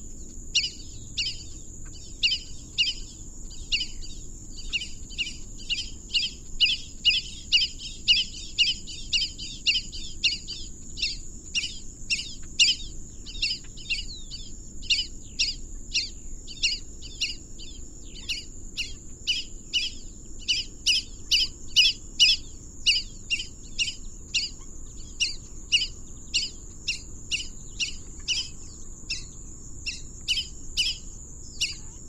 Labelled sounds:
Black-bellied Whistling Duck (Dendrocygna autumnalis)
- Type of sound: alarm call